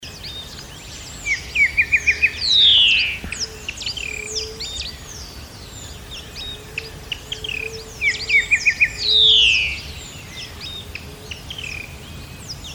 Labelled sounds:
Blue-grey Saltator (Saltator coerulescens)
- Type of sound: song
- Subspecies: coerulescens
- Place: Salta: Quebrada de la Horqueta 3, Argentina
- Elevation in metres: 1100
- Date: 2022-12-18 06:25